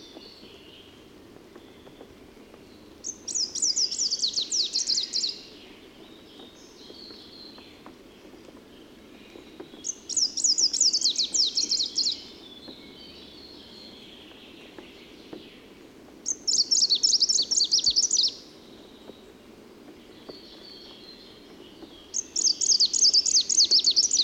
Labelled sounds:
Greenish Warbler (Phylloscopus trochiloides)
- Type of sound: song